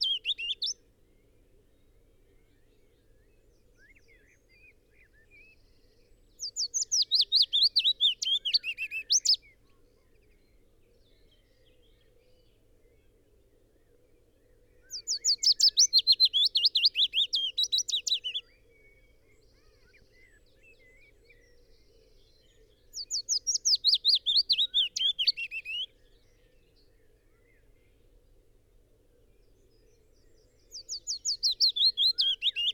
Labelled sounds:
Willow Warbler (Phylloscopus trochilus)
- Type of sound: song